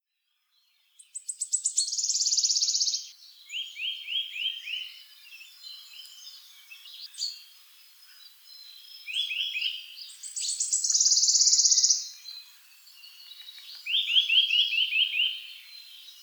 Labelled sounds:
Wood Warbler (Phylloscopus sibilatrix)
- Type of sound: song
- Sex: male
- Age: adult
- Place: Deelen, Ede, Gelderland, Netherlands
- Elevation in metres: 80
- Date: 2020-04-26 09:18